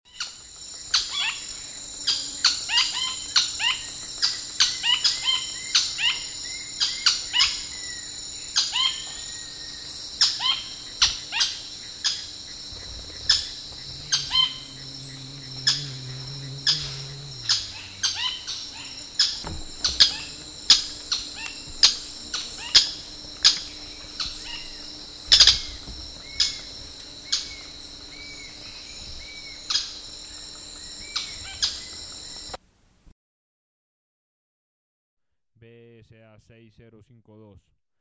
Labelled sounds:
Olive-backed Foliage-gleaner (Automolus infuscatus)